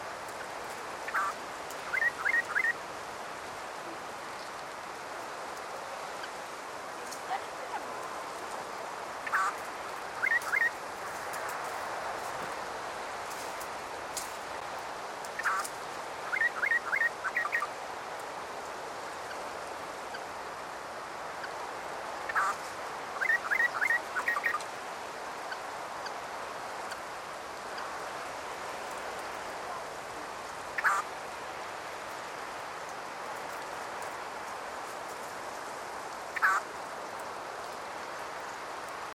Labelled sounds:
Cape Verde Warbler (Acrocephalus brevipennis)